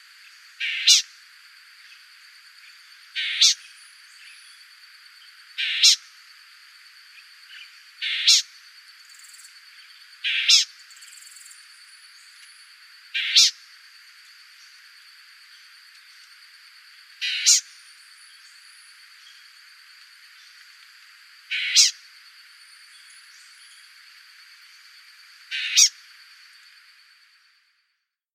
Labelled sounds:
House Wren (Troglodytes aedon)
- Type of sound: call
- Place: Mindo, Pichincha, Ecuador
- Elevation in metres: 1500
- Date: 2015-03-01 08:00